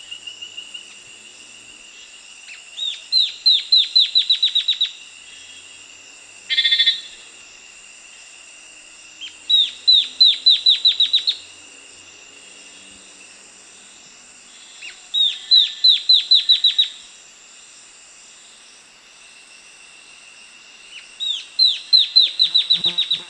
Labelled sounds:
Dot-winged Antwren (Microrhopias quixensis)